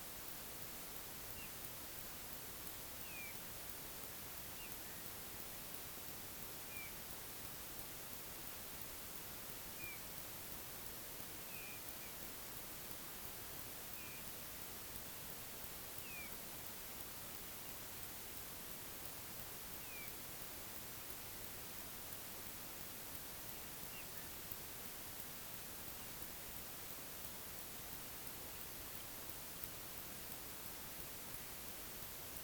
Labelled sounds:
Eurasian Bullfinch (Pyrrhula pyrrhula)